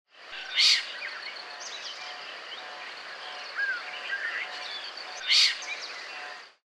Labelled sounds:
Spotted Owlet (Athene brama)
- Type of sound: call
- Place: Mysore-Ooty Rooad, The Nilgiris County, Tamil Nadu, India
- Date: 2017-04-19 6:00